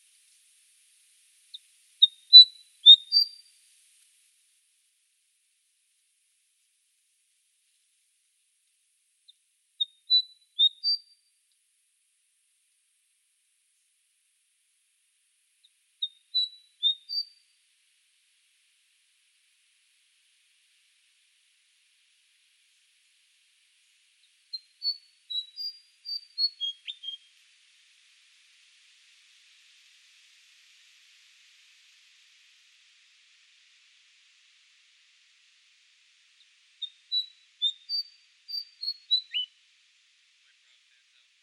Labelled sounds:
White-throated Fantail (Rhipidura albicollis)
- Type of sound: song
- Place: Kaeng Krachan National Park, Ban Krang, KM 15-18, Phetchaburi, Thailand
- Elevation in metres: 320
- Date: 2015-02-01 11:00